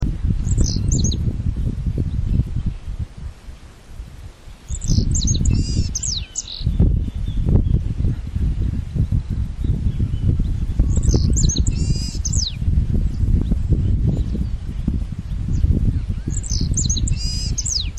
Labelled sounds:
Hellmayr's Pipit (Anthus hellmayri)
- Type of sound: song
- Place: Banhado do Maçarico region, Rio grande, Rio Grande do Sul, Brazil
- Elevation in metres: 4
- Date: 2011-12-13 07:00